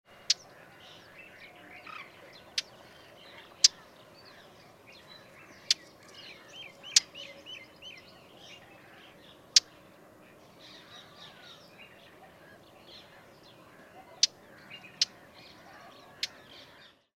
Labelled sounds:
Lesser Whitethroat (Curruca curruca)
- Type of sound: call
- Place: Keoladeo National Park, Bharatpur, Rajasthan, India
- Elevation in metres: 170
- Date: 2019-02-19 09:50